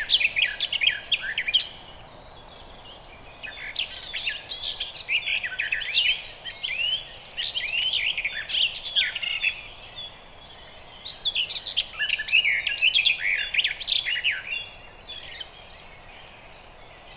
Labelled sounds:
Garden Warbler (Sylvia borin)
- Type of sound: song